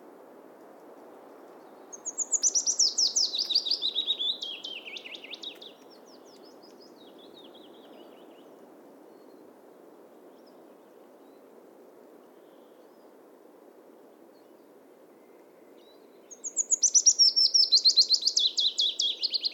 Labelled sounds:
Willow Warbler (Phylloscopus trochilus)
- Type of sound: song